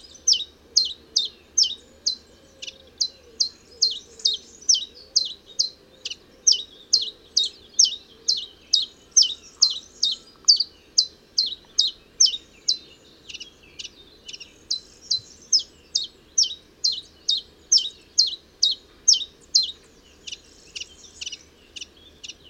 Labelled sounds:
Common Chiffchaff (Phylloscopus collybita)
- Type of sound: song